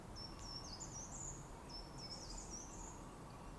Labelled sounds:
Short-toed Treecreeper (Certhia brachydactyla)
- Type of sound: song
- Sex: male
- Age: adult
- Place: Arrondissement de Quimper (near Quimperlé), Finistere, Brittany, France
- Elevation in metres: 10
- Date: 2021-12-30 11:39